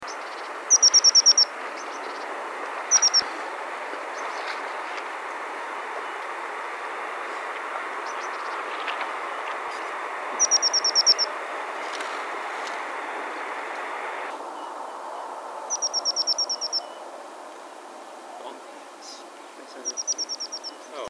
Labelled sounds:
White-browed Tit (Poecile superciliosus)
- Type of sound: song
- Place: c50km SW of Ruoergai, Sichuan, China
- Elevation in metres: 3500
- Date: 2013-06-02 14:00
- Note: The location is approx